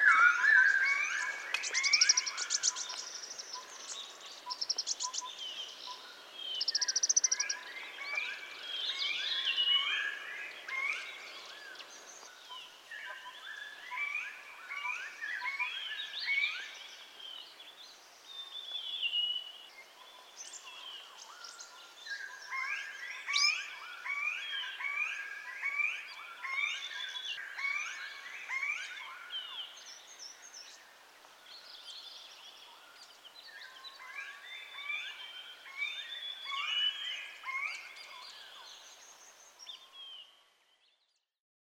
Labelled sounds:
Spotted Laughingthrush (Ianthocincla ocellata)